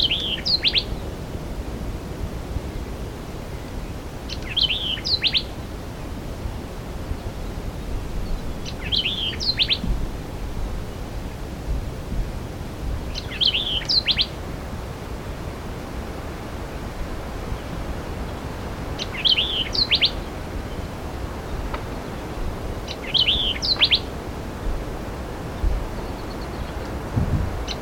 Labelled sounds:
White-eyed Vireo (Vireo griseus)
- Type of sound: song